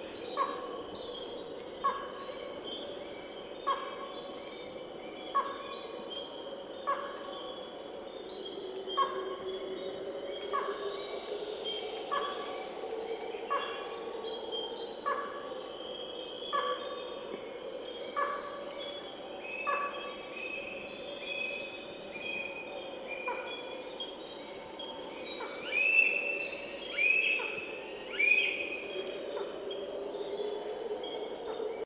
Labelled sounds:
Cryptic Forest Falcon (Micrastur mintoni)
- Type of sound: song